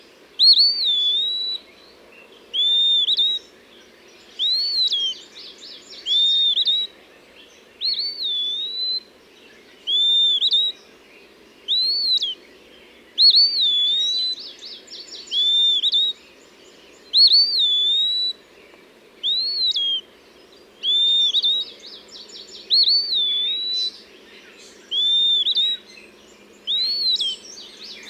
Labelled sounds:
Eastern Wood Pewee (Contopus virens)
- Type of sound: song
- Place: Vernon Marsh, Waukesha County, Wisconsin, United States
- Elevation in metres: 250
- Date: 2010-07-03 05:00